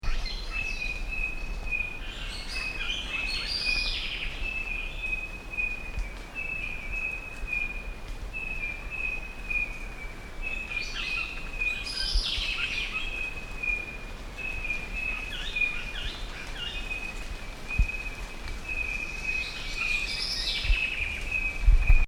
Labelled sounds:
Bridled Honeyeater (Bolemoreus frenatus)
- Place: Mt Lewis, Atherton Tableland, Qld, Australia
- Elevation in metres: 1000